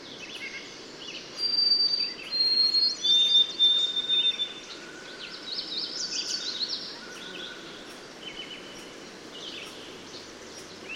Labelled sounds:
White-throated Sparrow (Zonotrichia albicollis)
- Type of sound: song